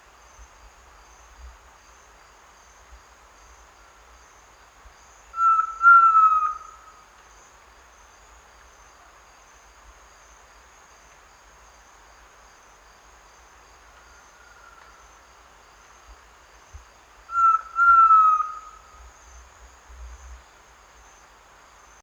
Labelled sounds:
Ochre-striped Antpitta (Grallaria dignissima)
- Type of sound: song